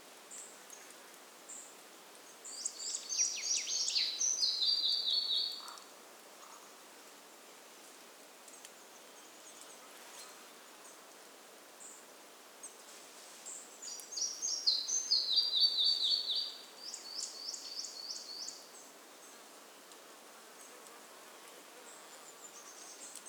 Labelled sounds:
Red-breasted Flycatcher (Ficedula parva)
- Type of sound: song